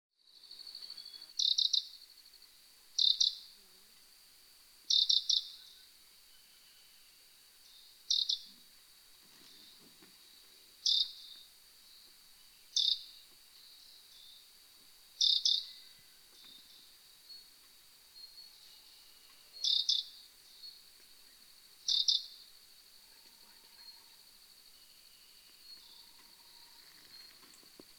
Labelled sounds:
Little Pied Flycatcher (Ficedula westermanni)